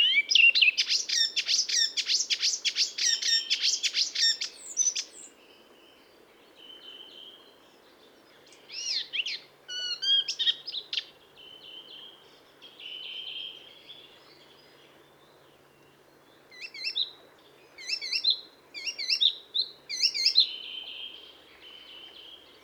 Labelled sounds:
Icterine Warbler (Hippolais icterina)
- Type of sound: song